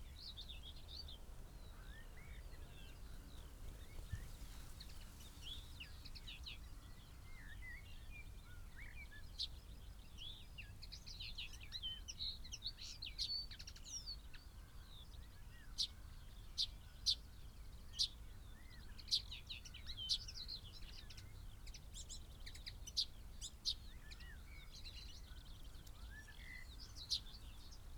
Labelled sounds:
Common Whitethroat (Curruca communis)
- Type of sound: song